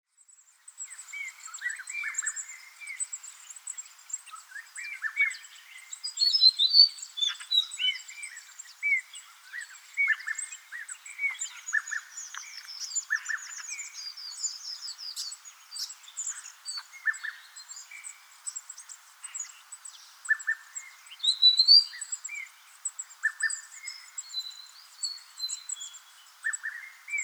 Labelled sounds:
Black-throated Bushtit (Aegithalos concinnus)
- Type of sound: call
- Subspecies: talifuensis
- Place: Heilongtan Park, Lijiang, Yunnan, China
- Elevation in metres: 2400
- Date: 2021-07-09 08:00